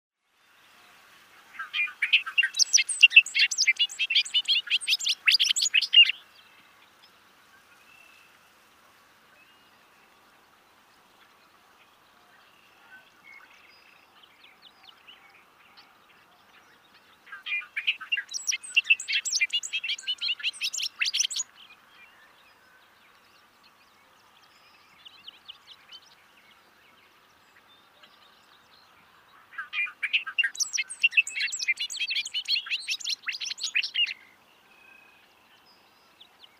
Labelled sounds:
Bobolink (Dolichonyx oryzivorus)
- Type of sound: song
- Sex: male
- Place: Horicon Marsh, Dodge Co, Wisconsin, United States
- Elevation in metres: 260
- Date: 2011-05-18 11:57